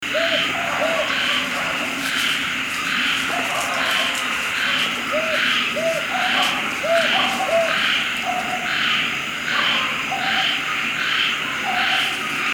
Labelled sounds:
Northern Boobook (Ninox japonica)
- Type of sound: song
- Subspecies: florensis
- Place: near Dongzhai Nature Reserve, Henan Province, China
- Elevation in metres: 120
- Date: 2019-05-23 20:30